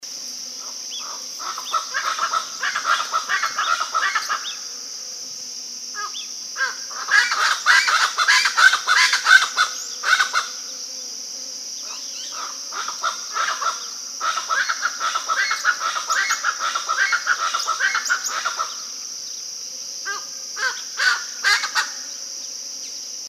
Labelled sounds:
East Brazilian Chachalaca (Ortalis araucuan)
- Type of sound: song
- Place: Rio Corrente Grande, Virginópolis, Minas Gerais, Brazil
- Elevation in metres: 650
- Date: 2011-01-17 06:13